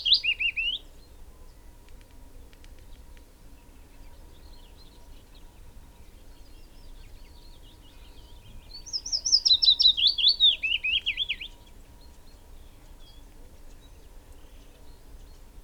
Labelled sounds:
Willow Warbler (Phylloscopus trochilus)
- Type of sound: song